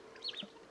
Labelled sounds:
Wood Sandpiper (Tringa glareola)
- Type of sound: call
- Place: Pla de Mallorca (near Muro), Illes Balears, Illes Balears, Spain
- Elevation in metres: 0
- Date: 2018-04-08 18:30